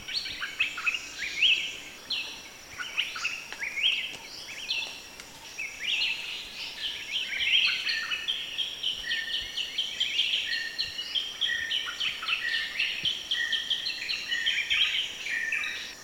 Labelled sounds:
Black-crested Bulbul (Rubigula flaviventris)
- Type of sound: song
- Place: Kaeng Krachan National Park, KM 7-12, Phetchaburi, Thailand
- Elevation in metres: 340
- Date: 2014-03-15 07:00
- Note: A few birds at edge of road, below Ban Krang at km 9